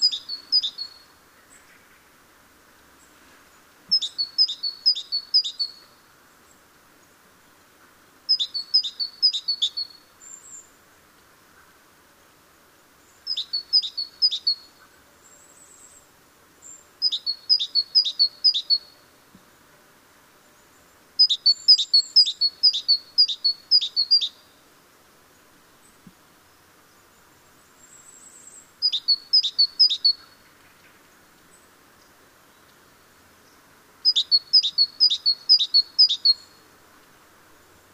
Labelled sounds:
Great Tit (Parus major)
- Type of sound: song